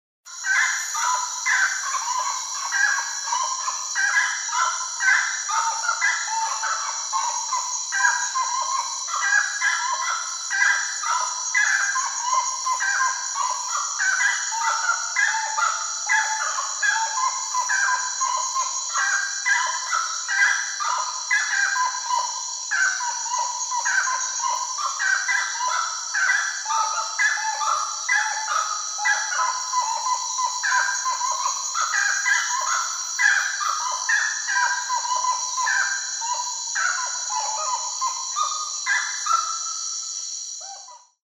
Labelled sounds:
Grey-cowled Wood Rail (Aramides cajaneus)
- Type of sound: song
- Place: Manaus, Manaus, Amazonas, Brazil
- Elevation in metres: 70
- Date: 2014-07-21 19:00